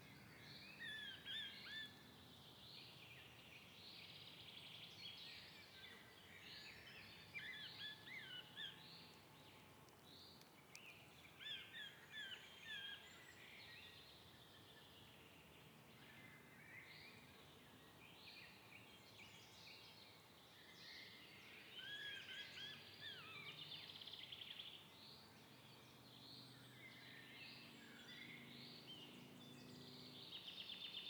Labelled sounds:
Common Blackbird (Turdus merula)